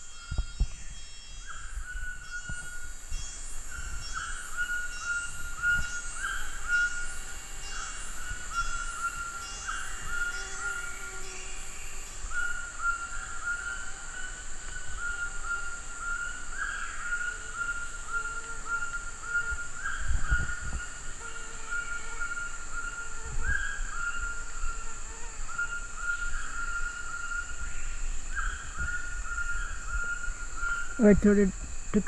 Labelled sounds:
White-throated Toucan (Ramphastos tucanus)